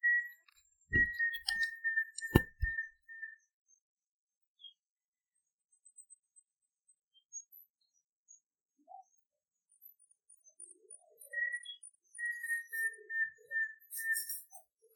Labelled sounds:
Black-faced Antthrush (Formicarius analis)
- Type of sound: aberrant, song
- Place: Girón, Santander, Colombia
- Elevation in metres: 500
- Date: 2021-04-22 16:30
- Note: Realizando vocalizaciones entre sotobosque, ave solitaria buscando alimento